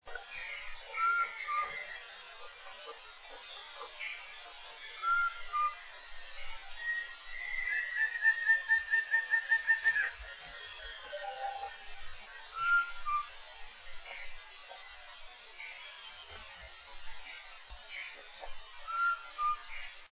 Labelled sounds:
Large-headed Flatbill (Ramphotrigon megacephalum)
- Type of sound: call
- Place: Camp Site Sepriato2, Cusco, coordinates-11.49, -72.47, Peru
- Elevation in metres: 400
- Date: 2007-07-29 08:00